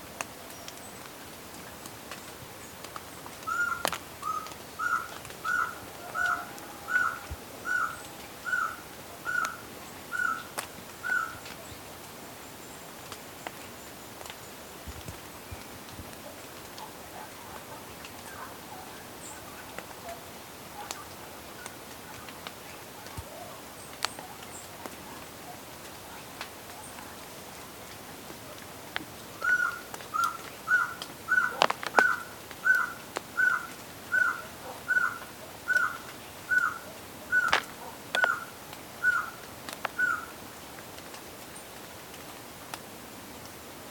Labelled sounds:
Pale-billed Antpitta (Grallaria carrikeri)
- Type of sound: song